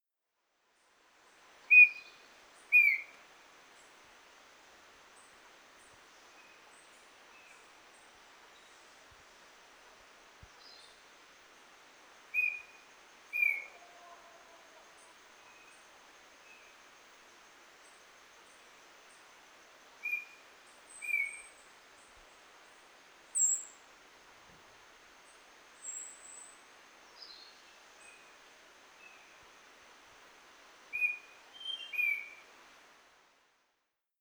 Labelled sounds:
Chestnut-backed Antbird (Poliocrania exsul)
- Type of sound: song
- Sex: male
- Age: adult
- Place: Esquipulas, Quepos. Puntarenas, Costa Rica
- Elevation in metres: 260
- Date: 2020-04-12 09:00